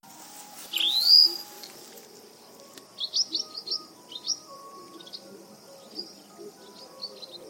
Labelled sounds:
White-browed Wagtail (Motacilla maderaspatensis)
- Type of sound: call
- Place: Bagdoba, Bankura, West Bengal, India
- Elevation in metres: 30
- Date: 2019-10-28 08:00